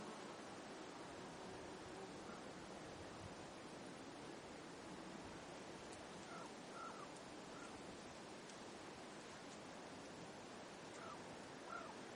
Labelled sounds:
Northern Raven (Corvus corax)
- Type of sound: call
- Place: Douglas River, Alaska, United States
- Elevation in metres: 8
- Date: 2016-08-03
- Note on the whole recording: Site located on the southern coast of Kamishak Bay near the mouth of Douglas River. Located about 88 meters from the back shore, which is then another 30 - 90 meters from the surf zone. Low bluffs ring the site to the east and southeast at about 1.3 km distance. Viereck Class III.B.2.b. Mesic Herbaceous Fireweed